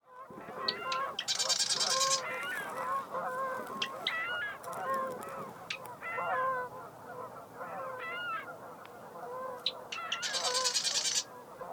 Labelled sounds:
Marsh Wren (Cistothorus palustris)
- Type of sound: song
- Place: Walden Reservoir, Jackson Co., Colorado, United States
- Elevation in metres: 2500
- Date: 2017-04-30 9:42
- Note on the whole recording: Natural vocalization of bird singing from one foot up in a lake side willow